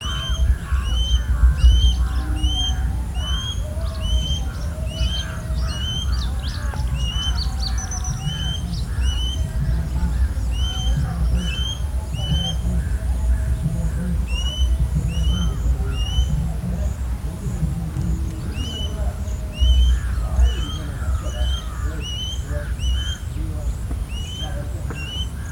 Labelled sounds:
Western Osprey (Pandion haliaetus)
- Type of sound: flight call
- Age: adult
- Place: Mambakkam, Kanchipuram, Tamil Nadu, India
- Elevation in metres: 20
- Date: 2020-10-26 09:30